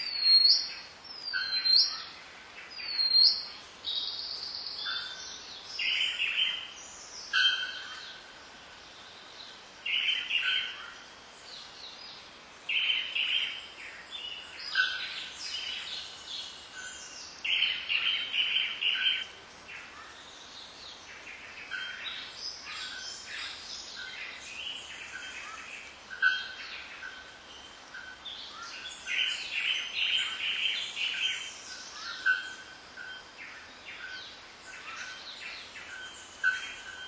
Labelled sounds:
Brazilian Laniisoma (Laniisoma elegans)
- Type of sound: song